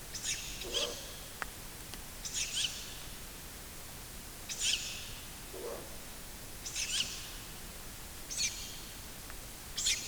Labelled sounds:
Ural Owl (Strix uralensis)